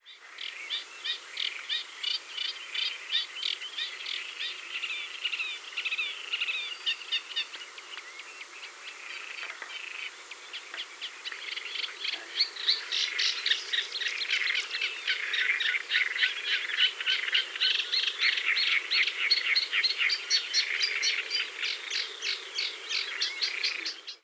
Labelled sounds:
Eurasian Reed Warbler (Acrocephalus scirpaceus)
- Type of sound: song
- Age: adult
- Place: Parc Natural El Fondo d'Elx-Crevillent, Spain
- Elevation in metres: 0
- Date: 2023-04-12 13:00
- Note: In tall reed/grass